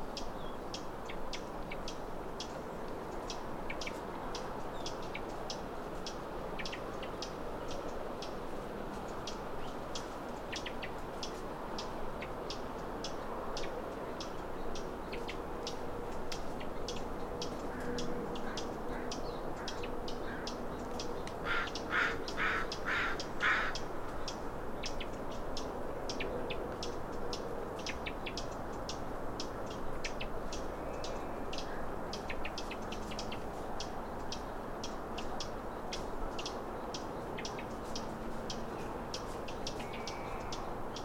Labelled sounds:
Hermit Thrush (Catharus guttatus)
- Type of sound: call